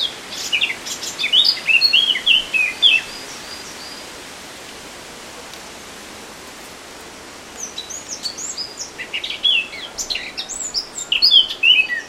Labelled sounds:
Eurasian Blackcap (Sylvia atricapilla)
- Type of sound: song